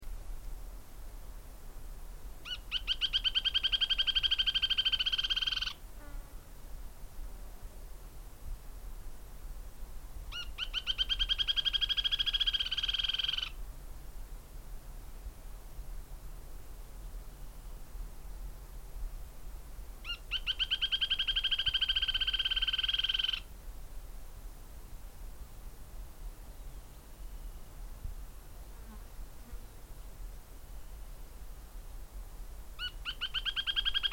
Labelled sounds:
Cinereous-breasted Spinetail (Synallaxis hypospodia)
- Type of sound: song
- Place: Quebrada Mishquiyacu, Moyobamba, San Martin, Peru
- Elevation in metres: 1100
- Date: 2013-05-20
- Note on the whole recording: same birds as XC195191